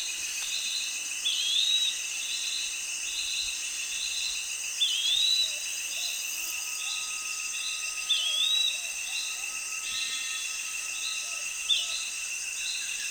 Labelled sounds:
Eastern Wood Pewee (Contopus virens)
- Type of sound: song